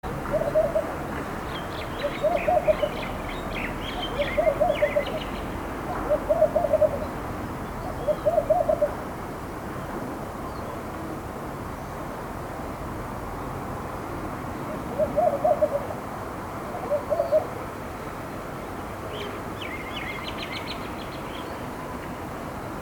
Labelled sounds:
Laughing Dove (Spilopelia senegalensis)
- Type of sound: song
- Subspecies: ermanni
- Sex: male
- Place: Tashkent, Tashkent Province, Uzbekistan
- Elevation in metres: 440
- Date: 2014-05-12 05:30